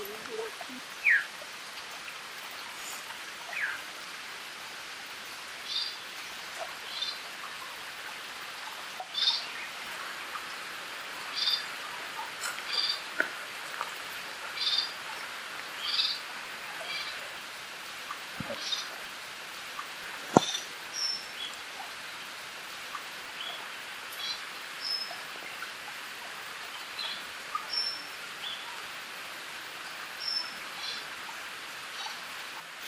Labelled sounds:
Veery (Catharus fuscescens)
- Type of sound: song
- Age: adult
- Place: Aparecida de Goiânia, Goiás - Serra das areias, Brazil
- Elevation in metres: 1000
- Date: 2020-12-04 8:40